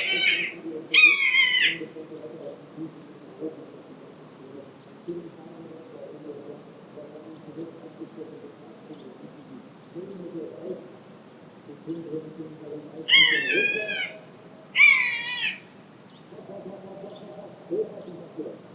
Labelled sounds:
Common Buzzard (Buteo buteo)
- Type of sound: begging call